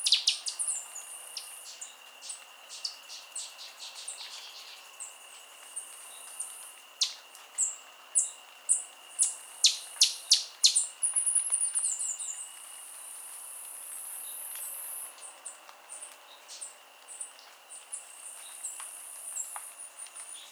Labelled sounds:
Common Bush Tanager (Chlorospingus flavopectus)
- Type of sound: song